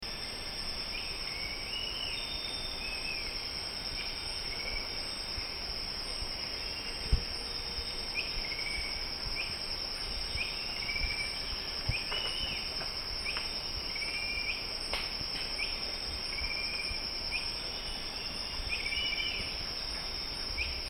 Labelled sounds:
Yellow-crowned Tyrannulet (Tyrannulus elatus)
- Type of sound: song
- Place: Machadinho d'Oeste, Rondônia, Brazil
- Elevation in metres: 90
- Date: 2014-02-09 07:30